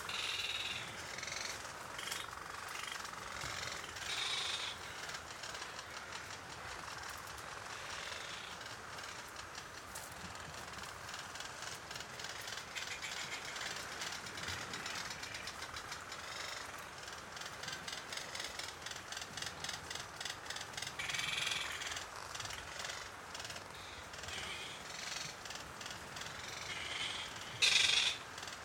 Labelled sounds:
Black Noddy (Anous minutus)
- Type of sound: call